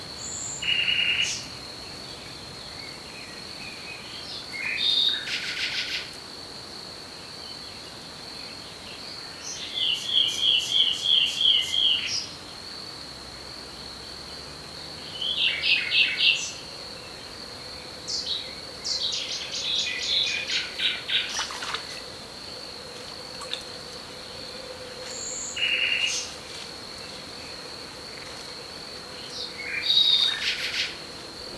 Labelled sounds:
Common Nightingale (Luscinia megarhynchos)
- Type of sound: song
- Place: Santiago (near Tavira), Tavira, Faro, Portugal
- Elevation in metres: 10
- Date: 2019-04-16 19:30